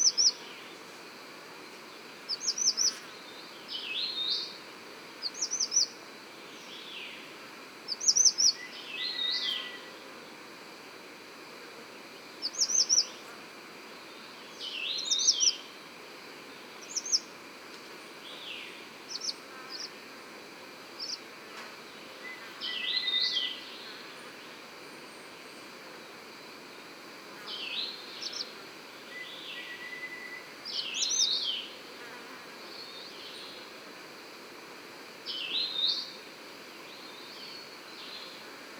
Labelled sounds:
Grey-chinned Minivet (Pericrocotus solaris)
- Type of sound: call